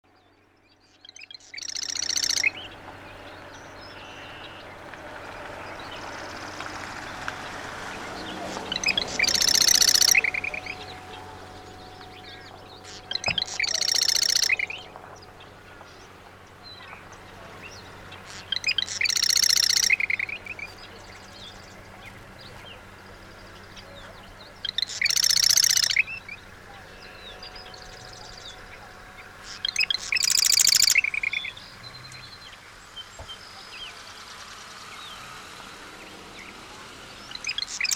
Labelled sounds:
Marsh Wren (Cistothorus palustris)
- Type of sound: song
- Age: adult
- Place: Hammonasset Beach State Park (near Madison), New Haven County, Connecticut, United States
- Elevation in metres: 0
- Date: 2021-06-12 03:00